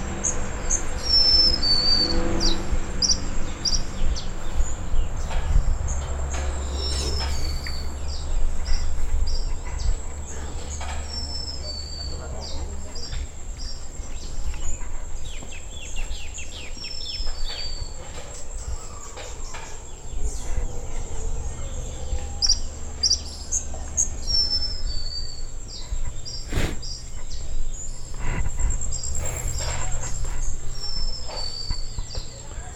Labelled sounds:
Scaly-breasted Hummingbird (Phaeochroa cuvierii)
- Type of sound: song